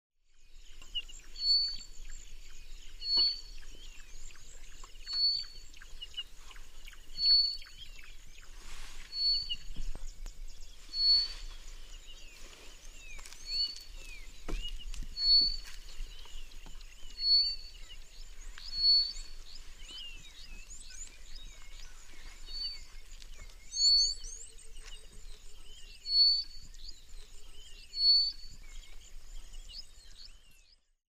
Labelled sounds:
Fan-tailed Grassbird (Catriscus brevirostris)
- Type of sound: song
- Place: Murchison falls National Park, Uganda
- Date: 2022-06-16 07:30